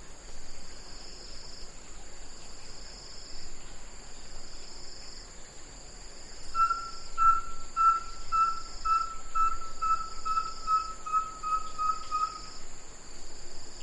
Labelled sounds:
Rusty-belted Tapaculo (Liosceles thoracicus)
- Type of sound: song